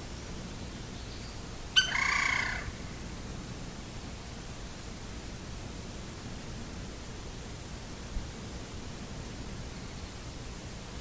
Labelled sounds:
Lineated Woodpecker (Dryocopus lineatus)